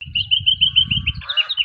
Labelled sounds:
Banded Parisoma (Curruca boehmi)
- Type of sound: song
- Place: Oldonyosambu, Arusha, Tanzania
- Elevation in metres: 1800
- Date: 2020-10-18 8:19
- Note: bird on a small tree